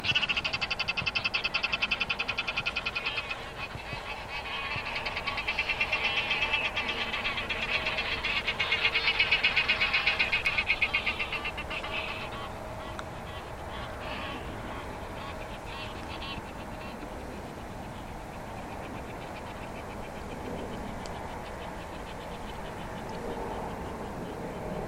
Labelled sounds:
Egyptian Goose (Alopochen aegyptiaca)
- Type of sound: call, flight call
- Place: Frankfurt am Main, Darmstadt, Hessen, Germany
- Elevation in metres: 190
- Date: 2018-11-15 10:00